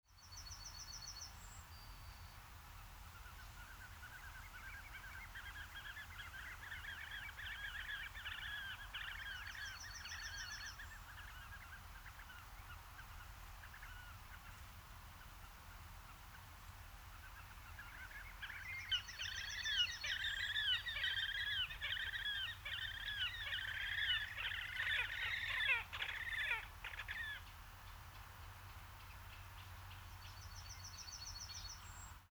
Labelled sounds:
Horned Grebe (Podiceps auritus)
- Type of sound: call, duet
- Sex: female, male
- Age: adult
- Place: Nyköping Municipality, Södermanland County, Sweden
- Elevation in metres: 20
- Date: 2022-06-11